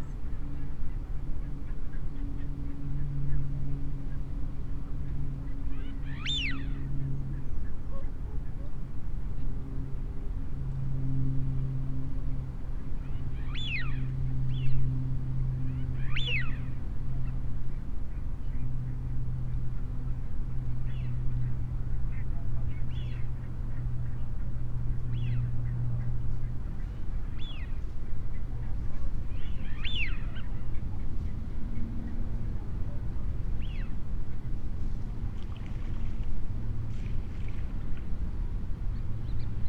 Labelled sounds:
Eurasian Wigeon (Mareca penelope)